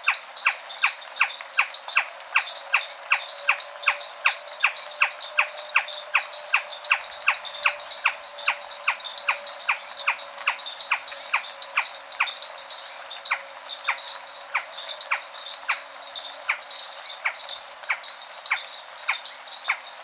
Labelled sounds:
Rufous-vented Tapaculo (Scytalopus femoralis)
- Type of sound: song